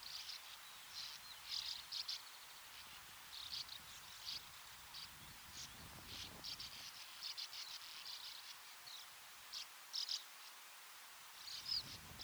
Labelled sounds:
Sand Martin (Riparia riparia)